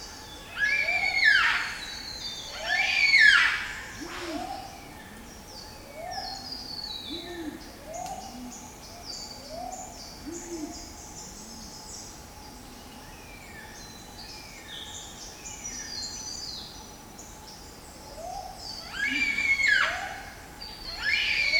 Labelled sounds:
Yellow-tailed Black Cockatoo (Zanda funerea)
- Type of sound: call